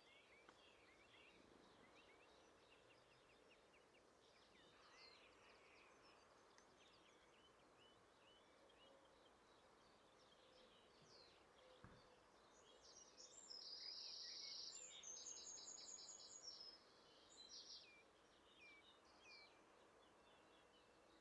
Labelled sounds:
Song Thrush (Turdus philomelos)